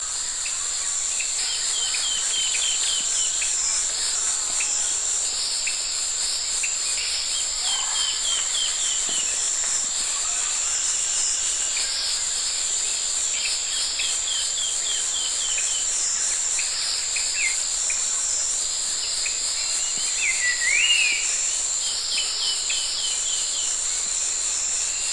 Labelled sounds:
Duida Woodcreeper (Lepidocolaptes duidae)
- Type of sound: song
- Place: Lower Rio Caura area, Bolivar, Venezuela
- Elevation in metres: 50
- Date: 1997-03-24 09:00
- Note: ID certainty 100%. (Archiv. tape 57 side A track 4 seq. A)